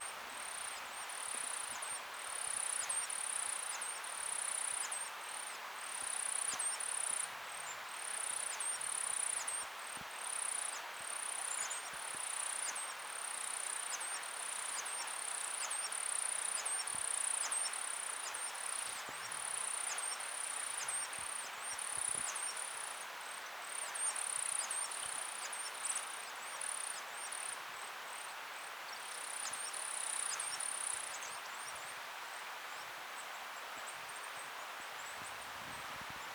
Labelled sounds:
Coal Tit (Periparus ater)
- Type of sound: call, copula
- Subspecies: ater
- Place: Khinganskiy Zapovednik, Russian Federation
- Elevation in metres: 170
- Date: 2017-05-12 18:00